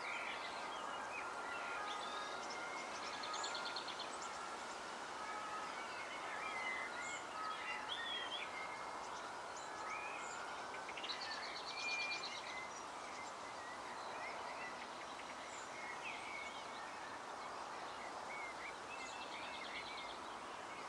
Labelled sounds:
Lesser Whitethroat (Curruca curruca)
- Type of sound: call